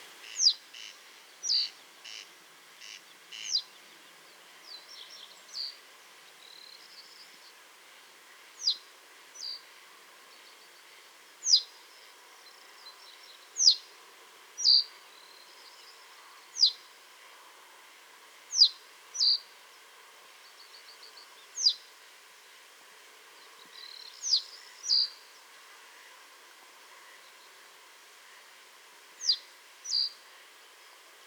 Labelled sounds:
Common Reed Bunting (Emberiza schoeniclus)
- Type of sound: simple song, song
- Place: Tiercé, Maine-et-Loire, Pays de la Loire, France
- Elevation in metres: 20
- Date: 2019-05-25 02:00